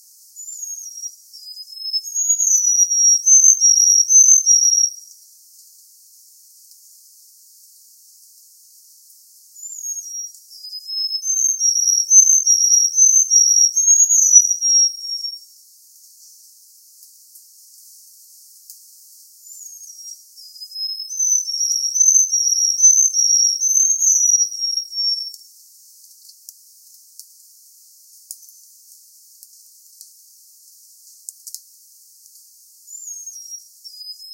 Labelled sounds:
Rufous-browed Flycatcher (Anthipes solitaris)
- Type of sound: song
- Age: adult
- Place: Bukit Fraser, Raub, Pahang, Malaysia
- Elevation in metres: 1300
- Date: 2022-12-11 12:00
- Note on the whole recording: Bird singing from a single perch in between forays to catch insects